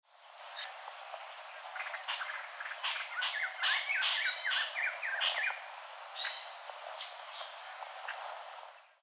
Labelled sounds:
Cabanis's Greenbul (Phyllastrephus cabanisi)
- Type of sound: song
- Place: Gwassi Hills, Kenya
- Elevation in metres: 2150
- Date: 2015-10-28 10:45